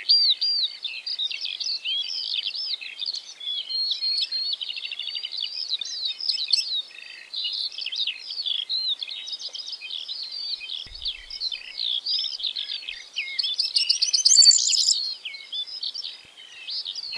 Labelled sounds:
Corn Bunting (Emberiza calandra)
- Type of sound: song